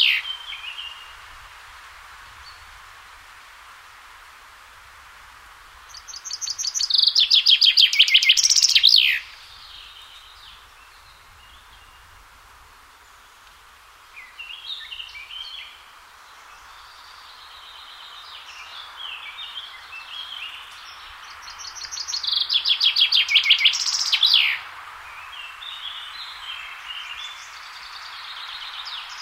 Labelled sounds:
Common Chaffinch (Fringilla coelebs)
- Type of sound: song